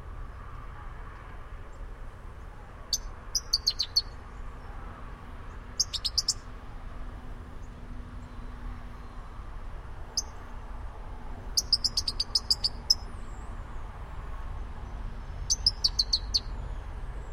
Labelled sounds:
Pyrrhuloxia (Cardinalis sinuatus)
- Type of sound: song